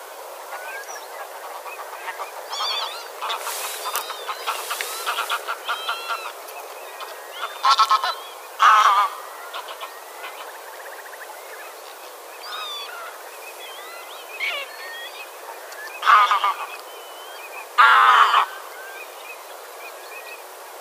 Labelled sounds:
Greylag Goose (Anser anser)
- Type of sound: call, flight call
- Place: Labenne, Landes forest, Aquitaine, France
- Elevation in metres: 0
- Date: 2013-01-06 11:00